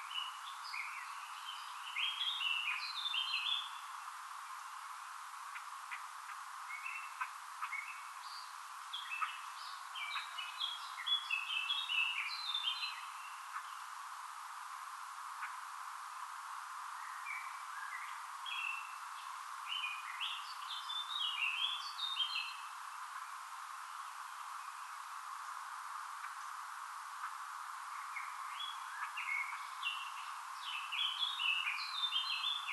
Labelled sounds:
Eurasian Blackcap (Sylvia atricapilla)
- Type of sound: song